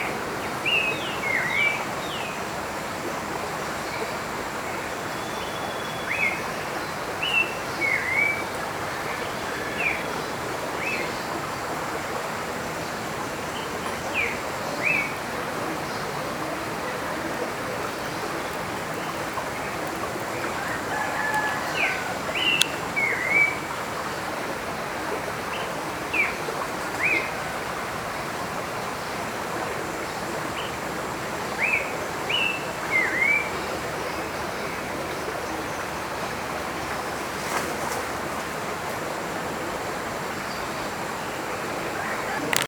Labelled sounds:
Horsfield's Babbler (Malacocincla sepiaria)
- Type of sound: song